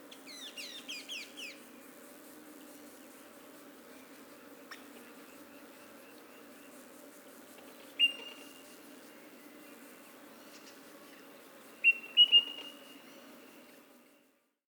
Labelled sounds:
Green Rosella (Platycercus caledonicus)